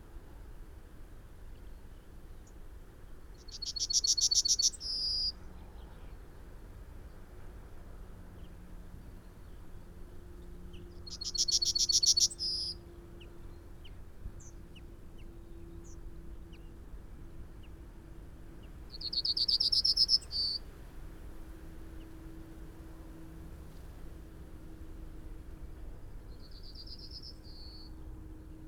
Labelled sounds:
Yellowhammer (Emberiza citrinella)
- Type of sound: song